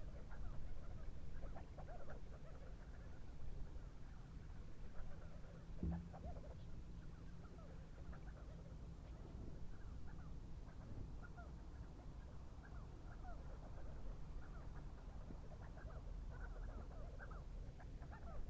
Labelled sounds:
Spotted Sandgrouse (Pterocles senegallus)
- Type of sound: call